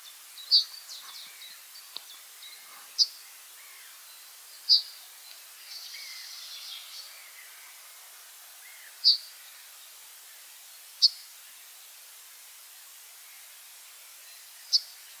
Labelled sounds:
Yellowhammer (Emberiza citrinella)
- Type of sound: call
- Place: Nowy Sącz, Nowy Sącz, Małopolskie, Poland
- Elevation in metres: 320
- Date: 2021-06-19 10:00